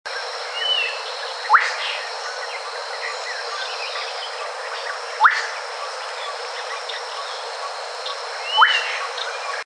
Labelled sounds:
Mountain Sooty Boubou (Laniarius poensis)
- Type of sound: call
- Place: Obudu Cattle Ranch Nature Reserve, Cross River., Nigeria
- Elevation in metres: 1600
- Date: 2015-04-09 12:00